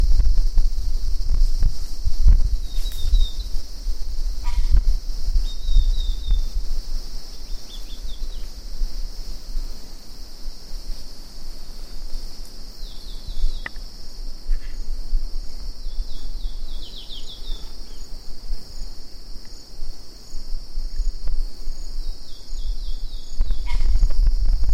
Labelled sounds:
Morotai White-eye (Zosterops dehaani)